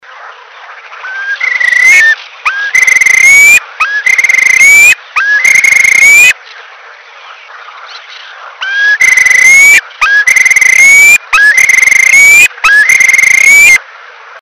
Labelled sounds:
Terek Sandpiper (Xenus cinereus)
- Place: Gomel Region, Turov, Belarus
- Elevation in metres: 140
- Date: 2010-05-09